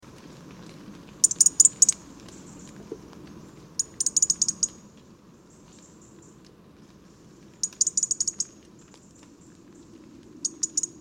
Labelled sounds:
European Robin (Erithacus rubecula)
- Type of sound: call
- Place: Saint-Pierre-la-Palud, Rhône, Auvergne-Rhône-Alpes, France
- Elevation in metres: 750
- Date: 2018-10-26 07:30